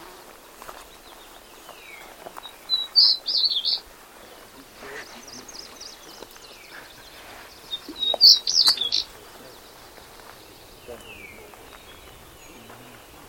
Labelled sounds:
White-bellied Redstart (Luscinia phaenicuroides)
- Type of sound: song